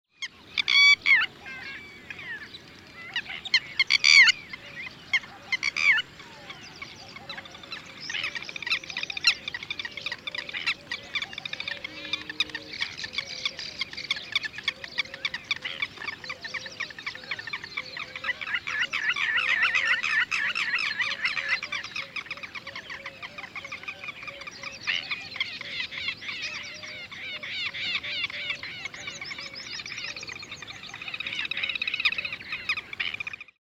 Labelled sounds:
Red-wattled Lapwing (Vanellus indicus)
- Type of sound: call
- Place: Sultanpur Bird Sanctuary, India
- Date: 2019-04-05 08:00